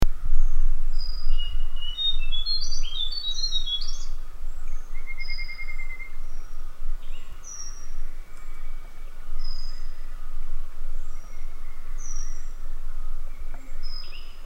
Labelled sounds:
Lesser Shortwing (Brachypteryx leucophris)
- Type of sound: song
- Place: Eaglenest Wildlife Sanctuary, Arunachal Pradesh, India
- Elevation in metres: 2150
- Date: 2011-04-16 16:30